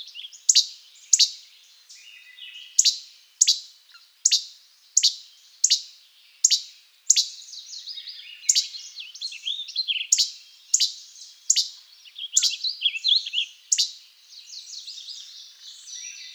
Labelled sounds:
Least Flycatcher (Empidonax minimus)
- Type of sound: song